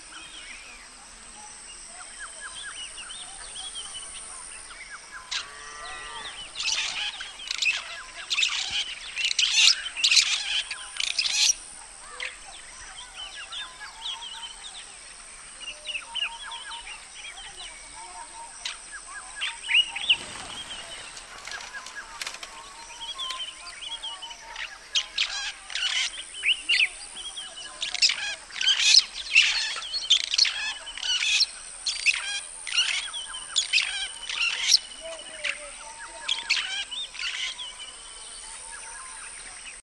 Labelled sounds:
Grey-backed Fiscal (Lanius excubitoroides)
- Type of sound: song